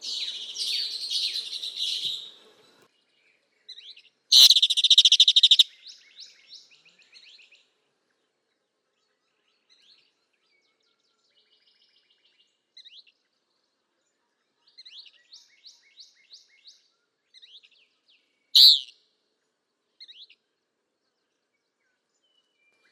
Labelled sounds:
Thick-billed Kingbird (Tyrannus crassirostris)
- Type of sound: call